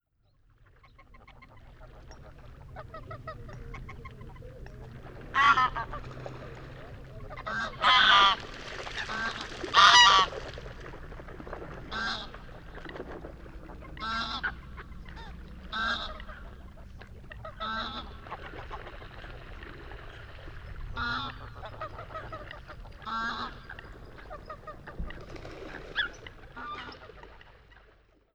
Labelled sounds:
Greylag Goose (Anser anser)
- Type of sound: call
- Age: adult
- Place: Tierra de Campos (near Villafáfila), Zamora, Castile and León, Spain
- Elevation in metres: 700
- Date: 2023-01-02 17:00
- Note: Flock of gooses on an island next to a lagoon. Background: Fulica atra, Anas platyrrhynchos